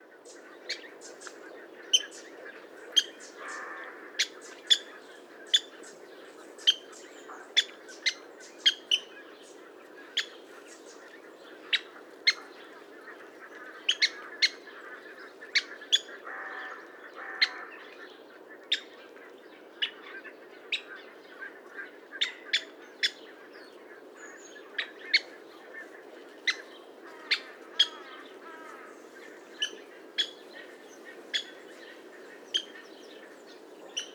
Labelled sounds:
Water Rail (Rallus aquaticus)
- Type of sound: call
- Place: Caerlaverock WWT, Dumfriesshire, Scotland, United Kingdom
- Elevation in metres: 10
- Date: 2014-12-07 12:00